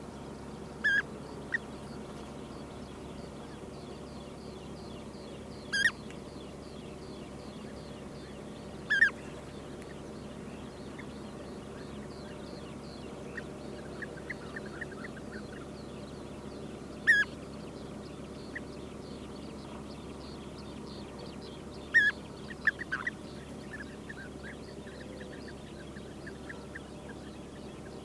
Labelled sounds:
European Bee-eater (Merops apiaster)
- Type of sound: call